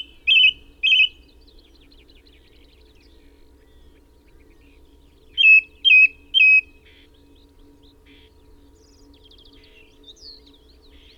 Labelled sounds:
Song Thrush (Turdus philomelos)
- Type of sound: song